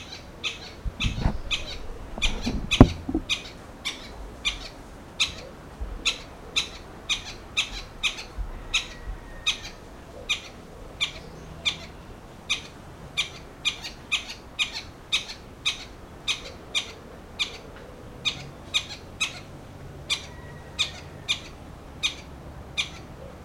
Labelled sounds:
Velasquez's Woodpecker (Melanerpes santacruzi)
- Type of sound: call